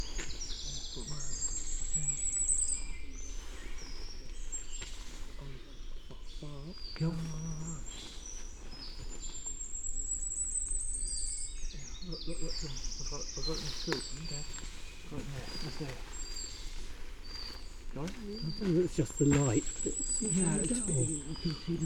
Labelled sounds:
Common Firecrest (Regulus ignicapilla)
- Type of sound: call, song
- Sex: male
- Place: Bialowieza Forest, Poland
- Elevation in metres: 160
- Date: 2014-05-13 06:39
- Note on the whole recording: Firecrest song and calls ... not filtered ... parabolic ... voices ... just a 'record' recording